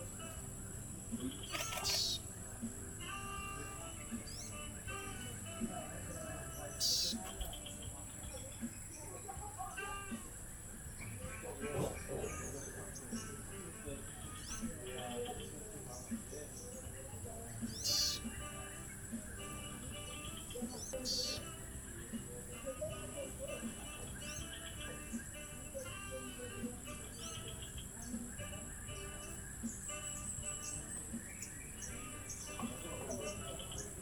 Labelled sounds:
Copper-throated Sunbird (Leptocoma calcostetha)
- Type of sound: masl approx call
- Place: Sepilok Forest Edge Resort, Sepilok, Sabah, Borneo, Malaysia
- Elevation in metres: 30
- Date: 2018-10-25 17:00